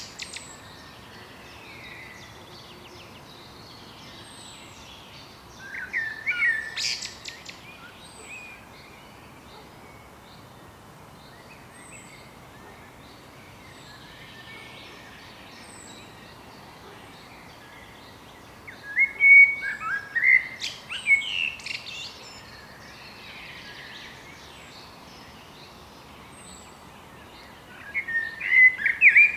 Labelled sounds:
Common Blackbird (Turdus merula)
- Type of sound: song